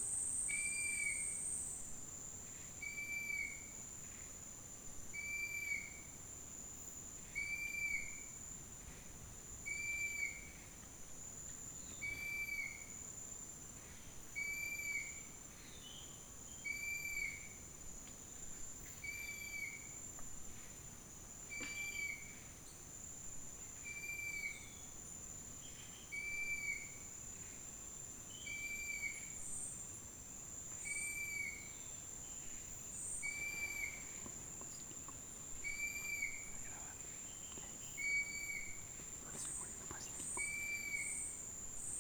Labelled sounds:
Rufous-crowned Antpitta (Pittasoma rufopileatum)
- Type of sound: song